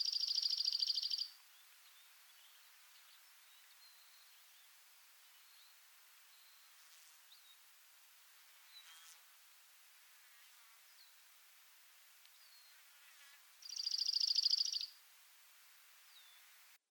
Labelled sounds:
Dark-eyed Junco (Junco hyemalis)
- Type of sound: song